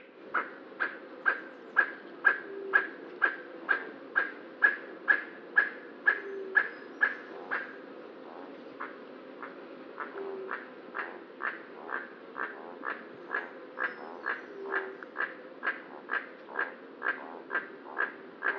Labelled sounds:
White-throated Toucanet (Aulacorhynchus albivitta)
- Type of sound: call
- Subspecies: albivitta
- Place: Cesar, Manaure, Serranía del Perijá, arriba de El Cinco, Colombia
- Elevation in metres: 2875
- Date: 2016-12-14 08:30